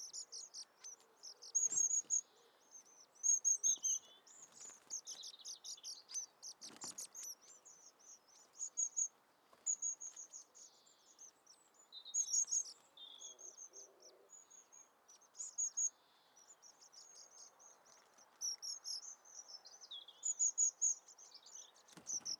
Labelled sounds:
Long-tailed Tit (Aegithalos caudatus)